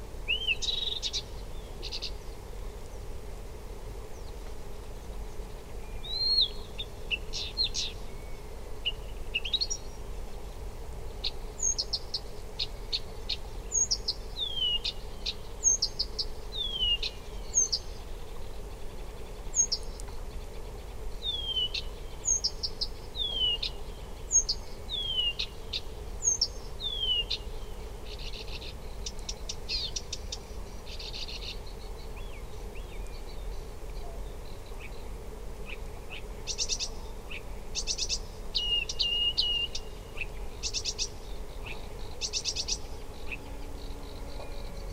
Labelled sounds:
Blyth's Reed Warbler (Acrocephalus dumetorum)